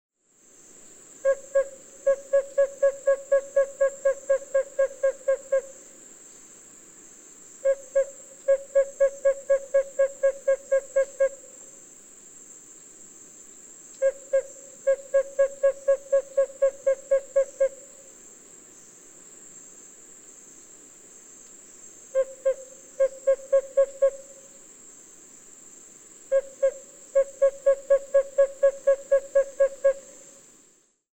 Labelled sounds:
Red-crowned Barbet (Psilopogon rafflesii)
- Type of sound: song
- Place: Klias Forest Reserve, Sabah, Borneo, Malaysia
- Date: 2017-02-01 09:00